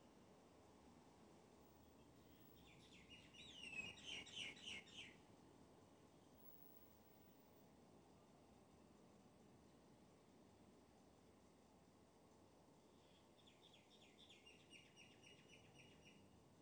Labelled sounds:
Common Myna (Acridotheres tristis)
- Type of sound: song